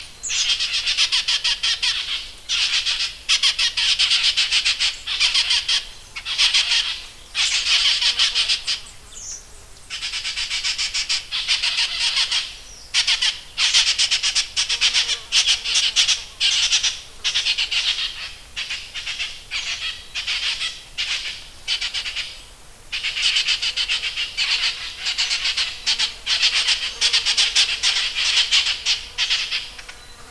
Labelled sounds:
Grey-barred Wren (Campylorhynchus megalopterus)
- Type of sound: song
- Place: Cerro San Felipe (La Cumbre), Oaxaca, Mexico
- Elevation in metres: 2600
- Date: 2001-03-11 08:00
- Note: ID certainty 100%. (Archiv. tape 121 side A track 29 seq. B)